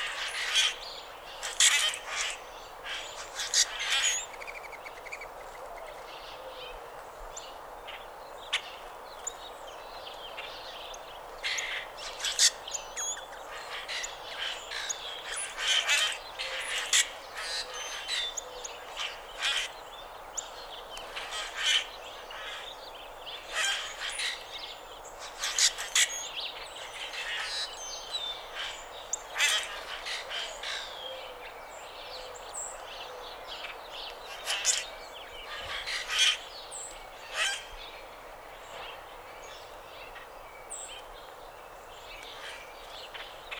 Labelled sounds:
Common Grackle (Quiscalus quiscula)
- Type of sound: song